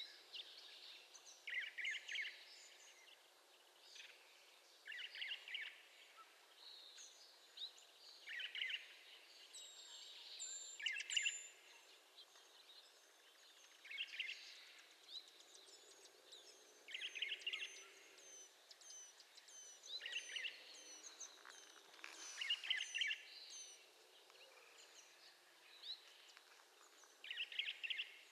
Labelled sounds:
Crissal Thrasher (Toxostoma crissale)
- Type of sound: call